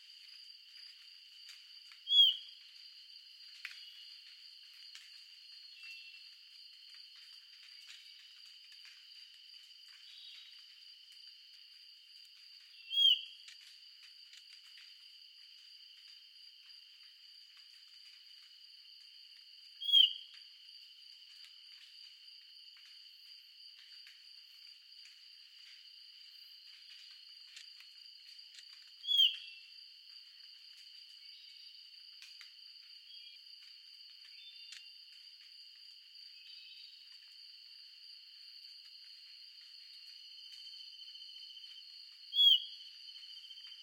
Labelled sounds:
Ochre-breasted Antpitta (Grallaricula flavirostris)
- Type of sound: song